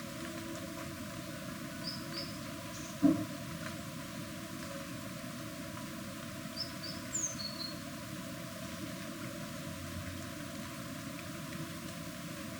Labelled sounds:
Common Blackbird (Turdus merula)